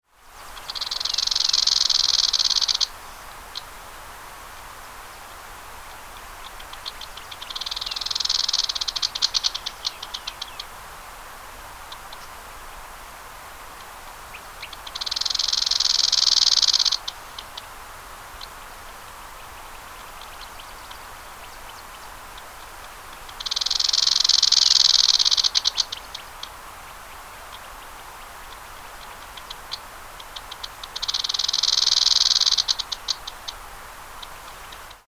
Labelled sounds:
Striated Earthcreeper (Geocerthia serrana)
- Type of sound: song
- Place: Huascaran NP, E side Abra Portachuelo, Ancash dept., Peru
- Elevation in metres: 4200
- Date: 2016-12-04